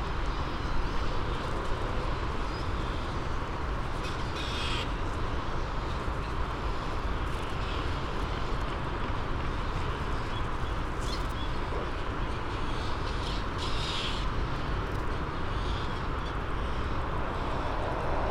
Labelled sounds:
Bonin Petrel (Pterodroma hypoleuca)